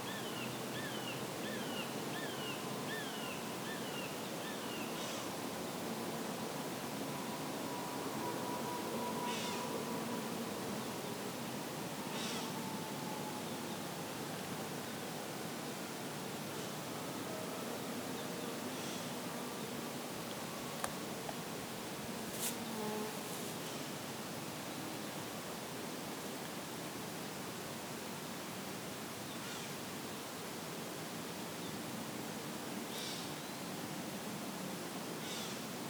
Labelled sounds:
Grey Catbird (Dumetella carolinensis)
- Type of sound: call